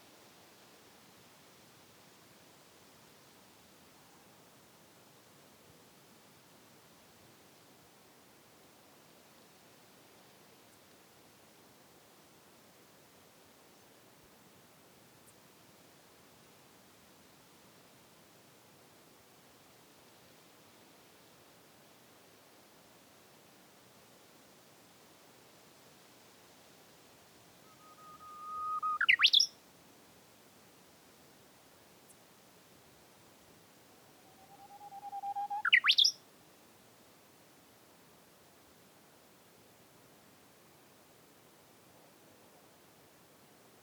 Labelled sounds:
Manchurian Bush Warbler (Horornis canturians)
- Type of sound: alarm call, song
- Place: Laoyugou, Beijing, Beijing Shi, China
- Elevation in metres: 1300
- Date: 2019-08-10 09:50